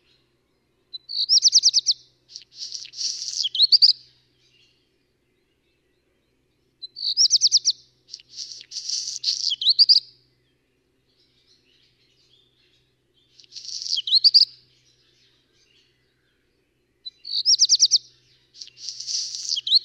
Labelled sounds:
Black Redstart (Phoenicurus ochruros)
- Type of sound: song